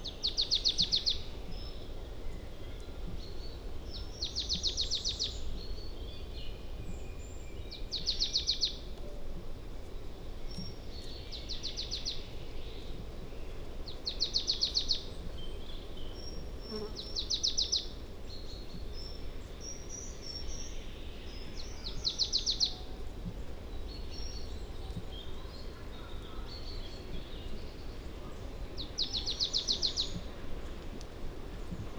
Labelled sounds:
Marsh Tit (Poecile palustris)
- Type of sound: song